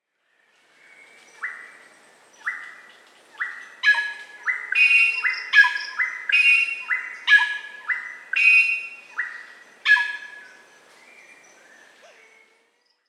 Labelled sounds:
Greater Racket-tailed Drongo (Dicrurus paradiseus)
- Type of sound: call, song
- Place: Ko Tarutao, Tarutao National Marine Park, Thailand
- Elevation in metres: 60
- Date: 2016-04-17 07:00